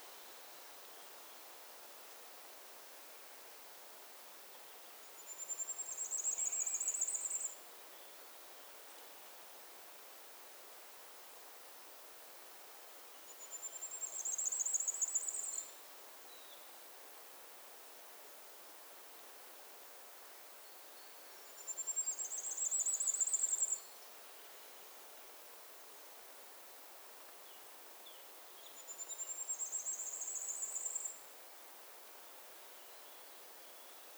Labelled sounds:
Common Firecrest (Regulus ignicapilla)
- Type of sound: song